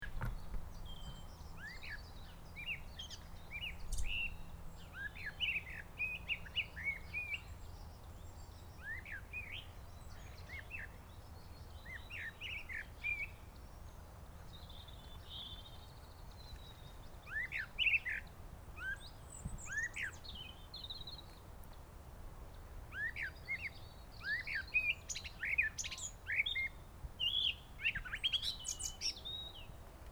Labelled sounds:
Eurasian Blackcap (Sylvia atricapilla)
- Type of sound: song
- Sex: male
- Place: Great Britain (near Edith Weston), Rutland, England, United Kingdom
- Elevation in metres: 100
- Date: 2019-04-10 09:00
- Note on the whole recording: Song from bird in hedgerow; includes some mimicry of Song Thrush